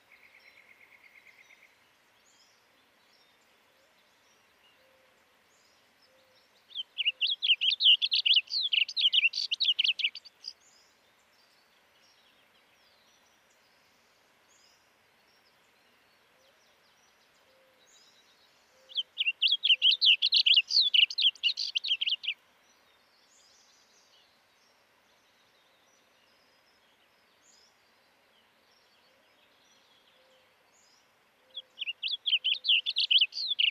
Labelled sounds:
Blue Grosbeak (Passerina caerulea)